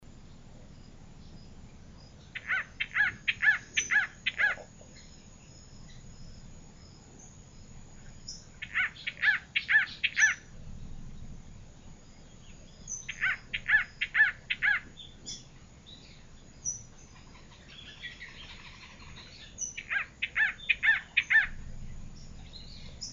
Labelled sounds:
Rio Branco Antbird (Cercomacra carbonaria)
- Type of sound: song
- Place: Rio Uraricoara, Roraima, Brazil
- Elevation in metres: 80
- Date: 2006-08-11 12:15
- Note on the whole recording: At 0:30 wind sound amplitude artificially lowered. Riverside brush